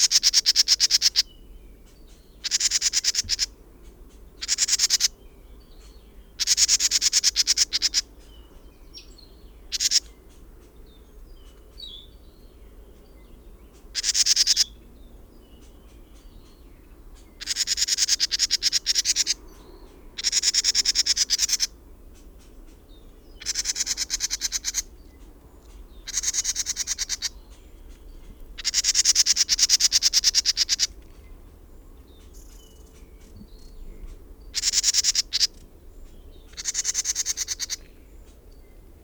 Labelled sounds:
House Wren (Troglodytes aedon)
- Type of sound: call